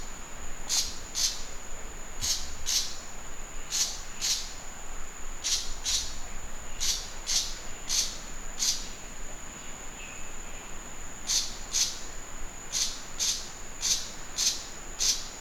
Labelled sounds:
Rarotonga Monarch (Pomarea dimidiata)
- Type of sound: call, song
- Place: Takitumu District, Rarotonga, Cook Islands, New Zealand
- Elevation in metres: 70
- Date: 2013-03-16 09:00
- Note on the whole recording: Easily observed within conservation area